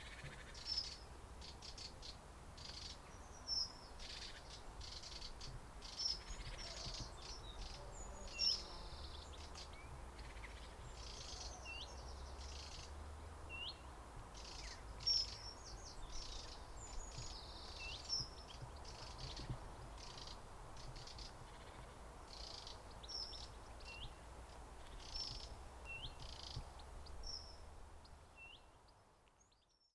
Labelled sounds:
Eurasian Wren (Troglodytes troglodytes)